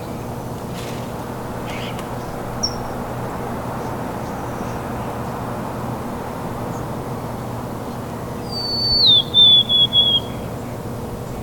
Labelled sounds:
Golden-crowned Sparrow (Zonotrichia atricapilla)
- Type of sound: song